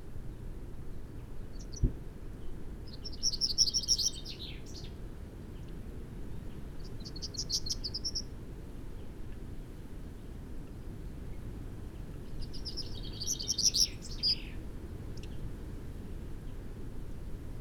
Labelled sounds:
Yellowhammer (Emberiza citrinella)
- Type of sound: song